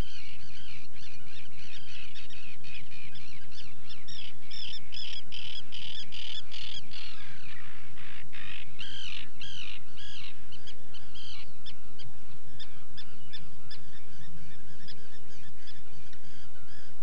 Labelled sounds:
Common Tern (Sterna hirundo)
- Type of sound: flight call